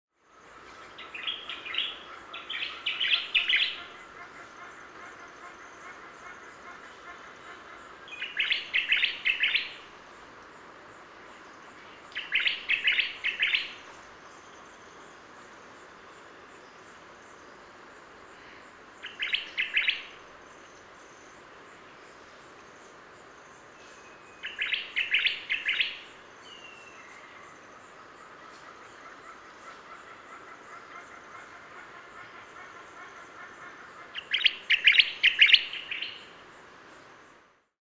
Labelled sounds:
Common Bulbul (Pycnonotus barbatus)
- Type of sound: call
- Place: Serrekunda, Kombo North, West Coast Region, Gambia
- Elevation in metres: 20
- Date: 2018-06-18 17:00